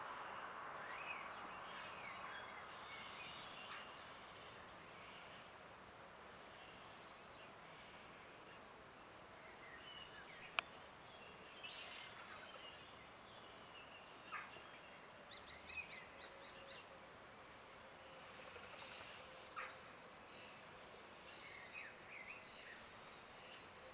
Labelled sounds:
Common Swift (Apus apus)
- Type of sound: flight call
- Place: Park Zdrojowy, Jelenia Góra, Dolnośląskie, Poland
- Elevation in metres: 340
- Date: 2020-07-04 17:25
- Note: Comments: Recorder left on a balcony. Recording modifications: No edits. Recorded using Olympus LS-P1. Habitat (inc. vegetation and level): Town with a park nearby, recorded on the fourth floor. Behaviour: N/A. Sex (with ID cues): N/A. Weather and other conditions: Sunny afternoon. Comments on other birds: Western jackdaw and European green woodpecker calling